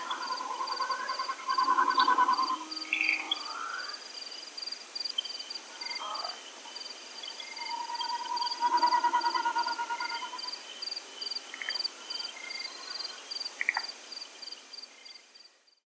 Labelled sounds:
African Snipe (Gallinago nigripennis)
- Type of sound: drumming, flight call, frogs
- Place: City of Matlosana (near Klerksdorp), Southern DC, North West, South Africa
- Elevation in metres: 1400
- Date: 2022-03-19 05:00